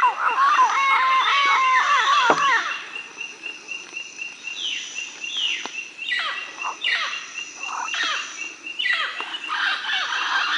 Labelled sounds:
Yellow-crowned Amazon (Amazona ochrocephala)